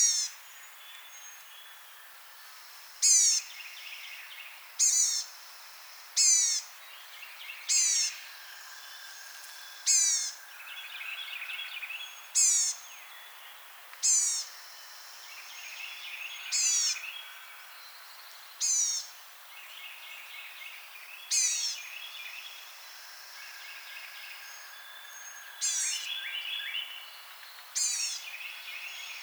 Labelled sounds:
Blue-grey Gnatcatcher (Polioptila caerulea)
- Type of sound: call
- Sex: male
- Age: adult
- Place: George Washington NF, Indian Grave Ridge, Area, Page County, Virginia, United States
- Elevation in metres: 260
- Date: 2023-04-05 13:27